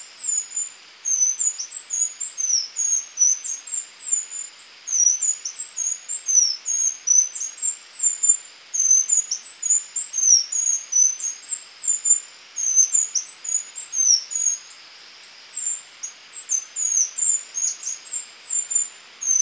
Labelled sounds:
Sooty-faced Finch (Arremon crassirostris)
- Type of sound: song